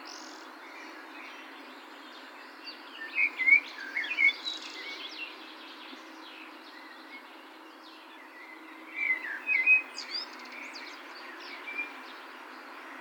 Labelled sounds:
Common Blackbird (Turdus merula)